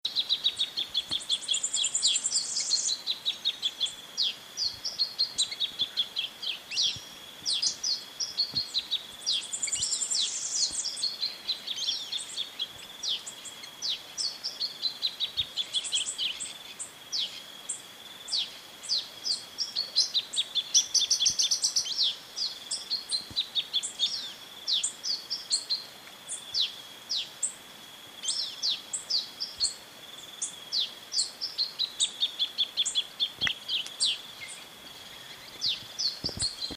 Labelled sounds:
Southern Yellowthroat (Geothlypis velata)
- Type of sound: song
- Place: Araponga, Minas Gerais, Brazil
- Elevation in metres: 950
- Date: 2013-06-01 06:30